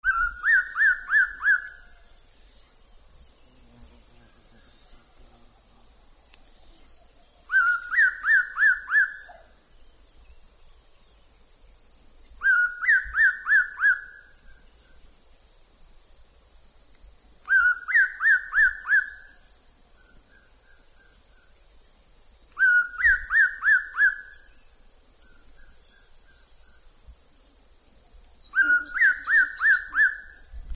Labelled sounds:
Coquerel's Coua (Coua coquereli)
- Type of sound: song
- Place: Ankarafantsika National Park, Mahajanga Province, Madagascar
- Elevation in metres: 180
- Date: 2013-12-04 10:00